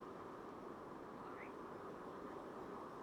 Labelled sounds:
European Nightjar (Caprimulgus europaeus)
- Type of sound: flight call
- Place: Kilnsea, East Riding of Yorkshire, England, United Kingdom
- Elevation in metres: 0
- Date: 2017-04-29 23:00
- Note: Recorded overnight, single call from migrant bird, recorded on a Dodotronic Parabolic